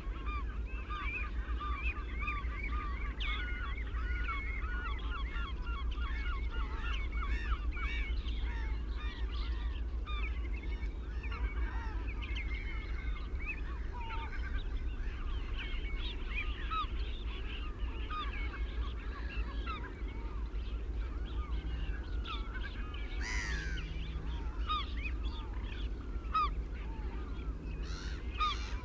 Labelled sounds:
Black-headed Gull (Chroicocephalus ridibundus)
- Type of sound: call